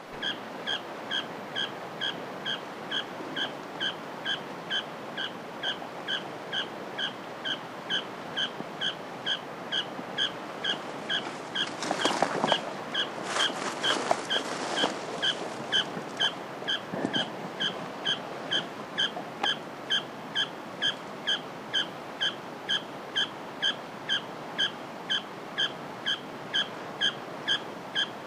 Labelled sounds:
Vilcabamba Tapaculo (Scytalopus urubambae)
- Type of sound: song
- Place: Inca trail, Peru
- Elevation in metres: 3300